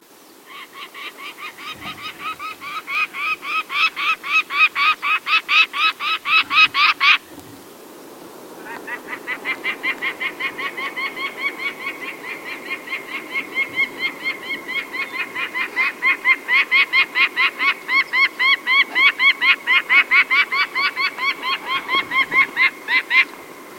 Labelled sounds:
Peregrine Falcon (Falco peregrinus)
- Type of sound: call
- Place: Sodankylä, Lapland, Finland
- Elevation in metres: 180
- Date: 2012-06-06 07:00